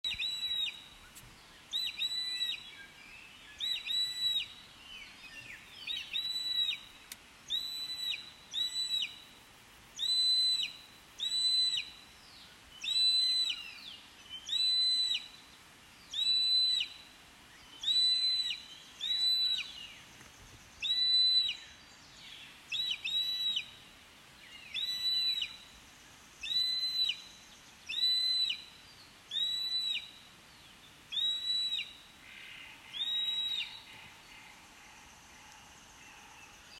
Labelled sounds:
Legge's Hawk-Eagle (Nisaetus kelaarti)
- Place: Gowdahalli, Chamarajanagar, Karnataka, India
- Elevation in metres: 1000
- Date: 2021-11-07 11:30